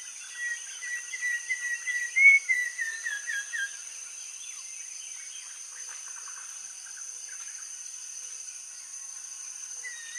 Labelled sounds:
Kemp's Longbill (Macrosphenus kempi)
- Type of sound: song